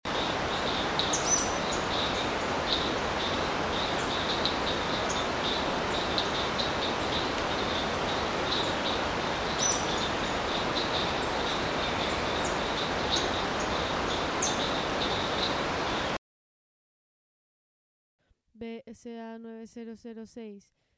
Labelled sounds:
Variegated Bristle Tyrant (Pogonotriccus poecilotis)
- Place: Vereda Carrizal, Sisavita, Colombia
- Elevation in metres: 2380
- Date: 2002-03-29